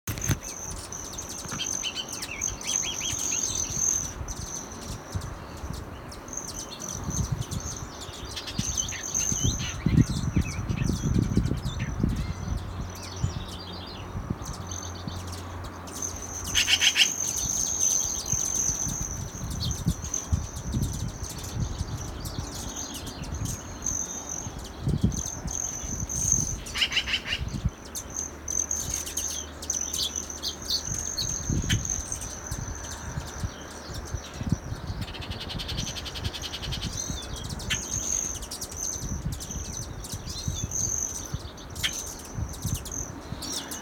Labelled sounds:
Broad-tailed Hummingbird (Selasphorus platycercus)
- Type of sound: call, flight call
- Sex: male
- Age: adult
- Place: Lyons, Boulder County, Colorado, United States
- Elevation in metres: 1700
- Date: 2020-05-07 18:26
- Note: natural vocalization from several males defending a feeder